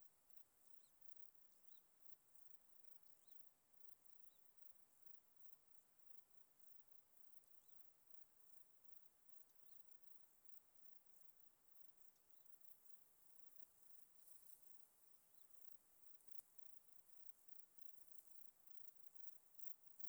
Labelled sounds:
Grey Bush-Cricket (Platycleis albopunctata)
- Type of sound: calling song
- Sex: male
- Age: adult
- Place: (Aragon - Huesca); Sierra de Guarra, Pedruel, Carapuca Cuello, footpath Pedruel – Cabezo de Guarra; 29VII2021 loc3, Spain
- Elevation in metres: 1345
- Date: 2021-07-25 16:18